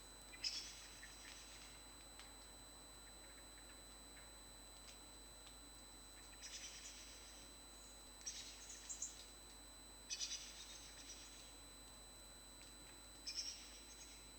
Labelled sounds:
Song Thrush (Turdus philomelos)
- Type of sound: alarm call
- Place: Hov, Uppsala län, Sweden
- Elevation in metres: 30
- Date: 2019-08-08 04:37